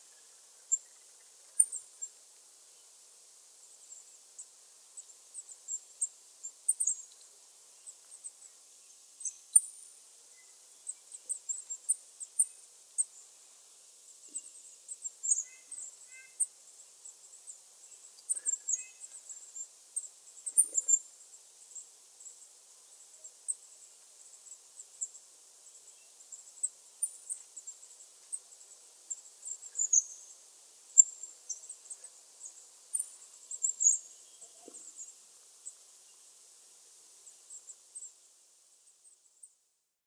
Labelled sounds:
Golden-crowned Kinglet (Regulus satrapa)
- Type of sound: call